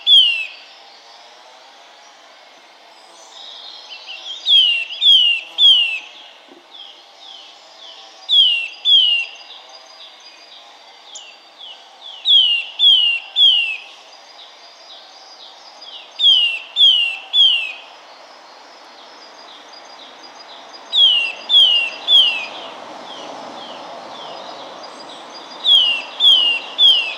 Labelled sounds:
Eurasian Nuthatch (Sitta europaea)